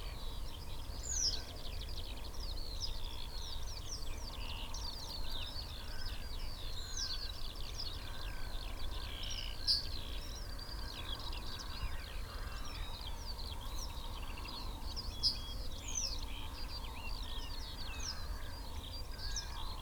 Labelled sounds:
Western Yellow Wagtail (Motacilla flava)